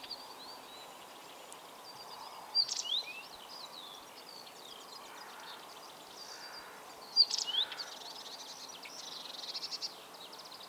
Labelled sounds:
Northern Wheatear (Oenanthe oenanthe)